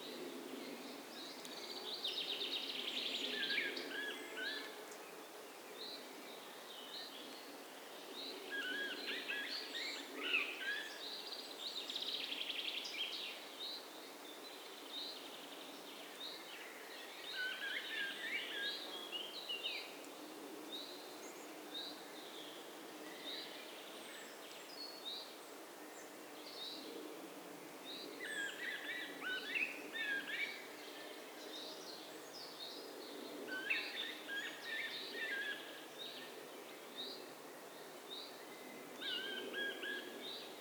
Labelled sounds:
Common Blackbird (Turdus merula)